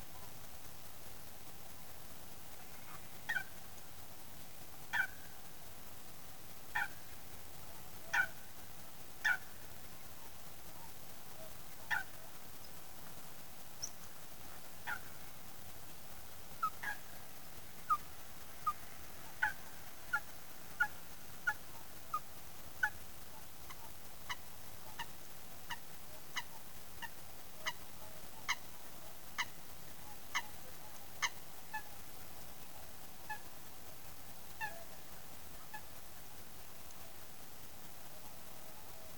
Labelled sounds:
Eurasian Coot (Fulica atra)
- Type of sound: call
- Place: Tacumshin Lake (East End), County Wexford, Ireland
- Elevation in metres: 0
- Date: 2024-02-26 19:30